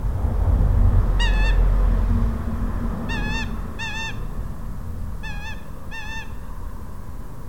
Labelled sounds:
Eurasian Coot (Fulica atra)
- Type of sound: flight call, nocturnal flight call
- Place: Great Britain (near Hunmanby), North Yorkshire, England, United Kingdom
- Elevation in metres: 60
- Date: 2021-04-15 21:27